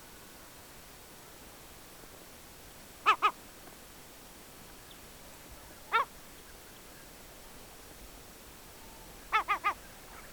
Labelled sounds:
European Herring Gull (Larus argentatus)